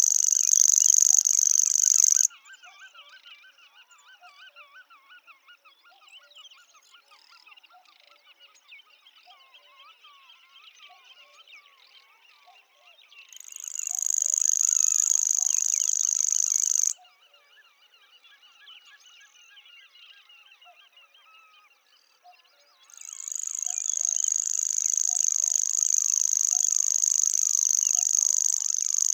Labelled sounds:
Common Grasshopper Warbler (Locustella naevia)
- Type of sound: song